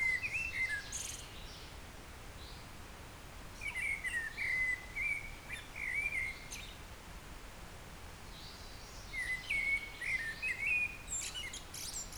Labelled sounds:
Common Blackbird (Turdus merula)
- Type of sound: song